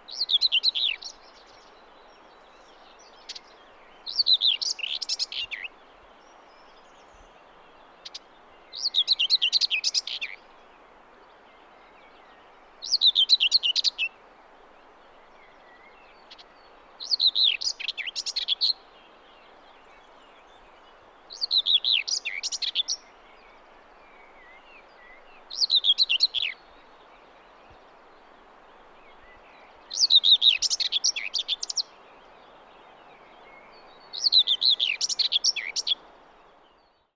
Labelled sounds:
Common Whitethroat (Curruca communis)